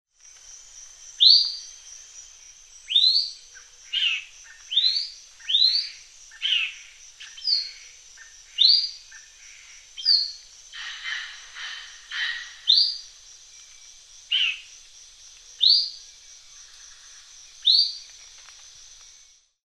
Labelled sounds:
Epaulet Oriole (Icterus cayanensis)
- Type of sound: call
- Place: Carajás, Salobo area, Pará, Brazil
- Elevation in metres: 550
- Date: 2005-01-14 10:00